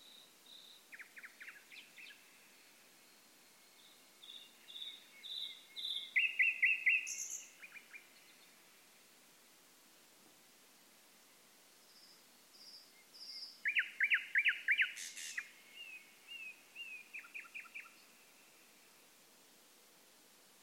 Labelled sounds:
Common Nightingale (Luscinia megarhynchos)
- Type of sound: song